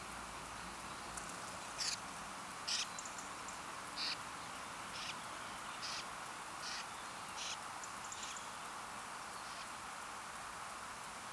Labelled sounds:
Common Snipe (Gallinago gallinago)
- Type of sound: nocturnal flight call
- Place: Gif-sur-Yvette, Essonne, Île-de-France, France
- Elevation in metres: 70
- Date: 2021-01-08 18:00